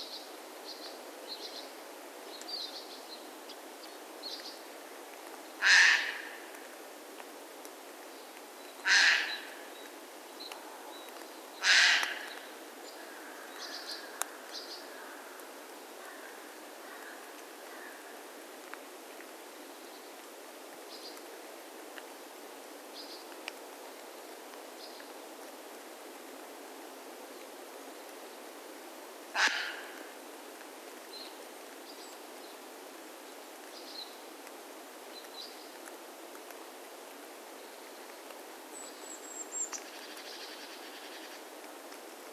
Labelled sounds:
Eurasian Jay (Garrulus glandarius)
- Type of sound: call